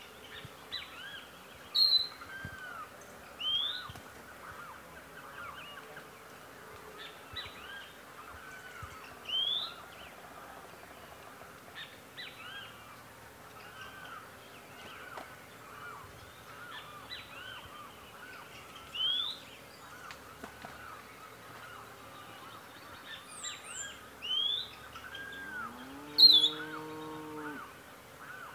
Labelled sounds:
Rufous Casiornis (Casiornis rufus)
- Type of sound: call
- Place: Blumental, Teniente Primero Manuel Irala Fernández, Presidente Hayes, Paraguay
- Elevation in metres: 110
- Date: 2014-09-17 06:30